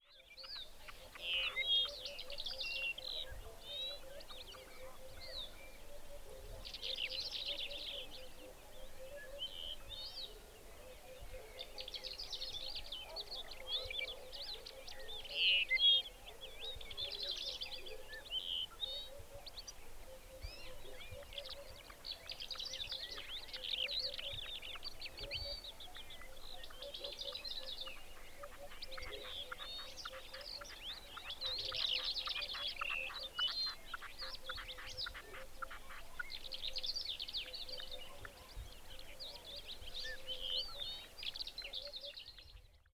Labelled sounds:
Dupont's Lark (Chersophilus duponti)
- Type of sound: song
- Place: Páramos del Duratón (near Burgomillodo), Segovia, Castilla y León, Spain
- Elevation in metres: 1000
- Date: 2023-05-01 08:00